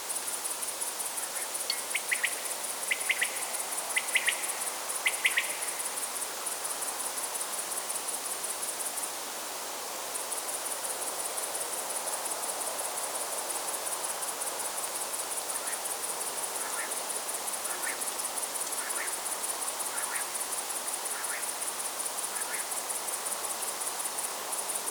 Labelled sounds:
Common Quail (Coturnix coturnix)
- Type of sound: song
- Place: Äskatorp, Kungsbacka Municipality, Hallands län, Sweden
- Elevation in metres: 10
- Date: 2022-07-11 23:30